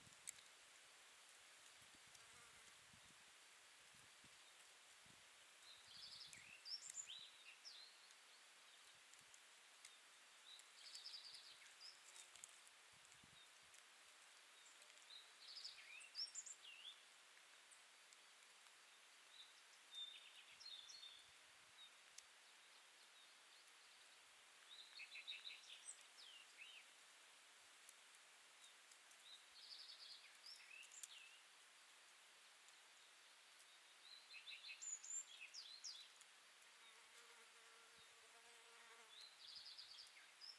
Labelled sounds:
Common Redstart (Phoenicurus phoenicurus)